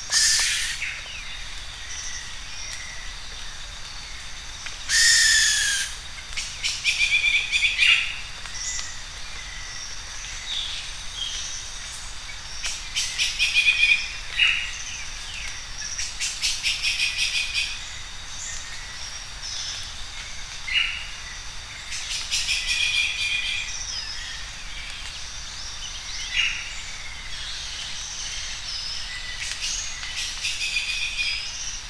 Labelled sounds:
Red-crowned Ant Tanager (Habia rubica)
- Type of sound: call